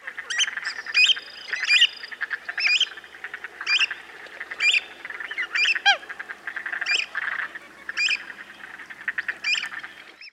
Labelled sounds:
Pink-eared Duck (Malacorhynchus membranaceus)
- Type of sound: call
- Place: Lake Cargelligo, New South Wales, Australia
- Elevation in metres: 170
- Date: 2013-09-26 18:30